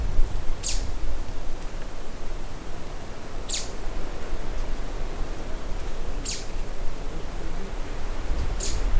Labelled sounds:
Slender Antbird (Rhopornis ardesiacus)
- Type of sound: call
- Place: Boa Nova, Bahia, Brazil
- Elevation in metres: 950
- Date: 2018-09-14 08:20
- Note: Mata de cipó